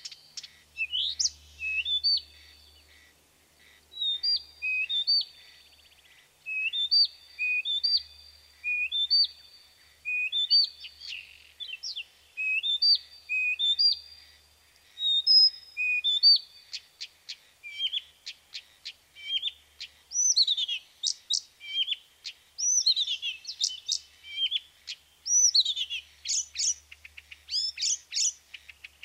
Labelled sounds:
Blyth's Reed Warbler (Acrocephalus dumetorum)
- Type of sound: song